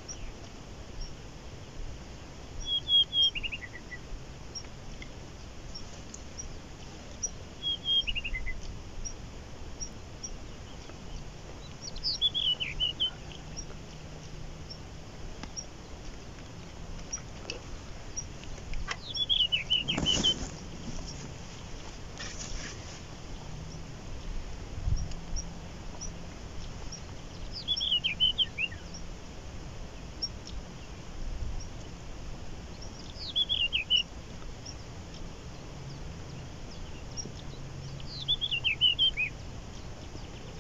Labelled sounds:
Common Rock Thrush (Monticola saxatilis)
- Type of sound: song